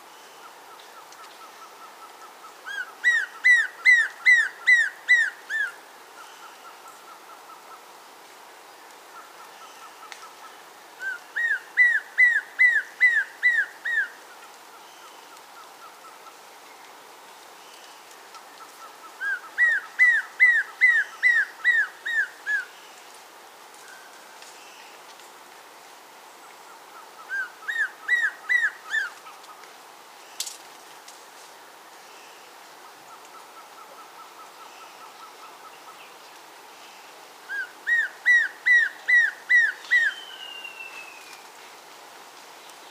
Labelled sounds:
White-bearded Antshrike (Biatas nigropectus)
- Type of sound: song